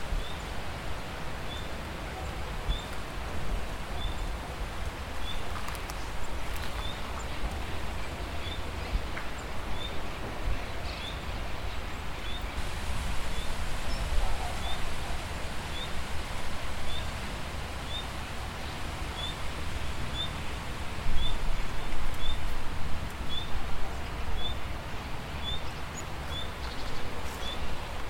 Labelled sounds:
Common Nightingale (Luscinia megarhynchos)
- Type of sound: call
- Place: Baix Camp (near Cambrils), Tarragona, Catalunya, Spain
- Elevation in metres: 0
- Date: 2020-08-03 09:00